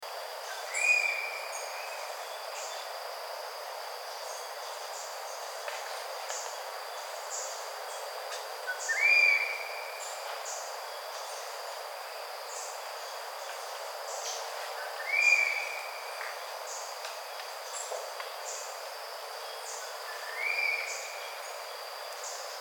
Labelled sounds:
Black Hawk-Eagle (Spizaetus tyrannus)
- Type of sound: call
- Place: Rancho Grande, Parque Nacional Henri Pittier, Aragua, Venezuela
- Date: 2006-12-20 11:30
- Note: pair overhead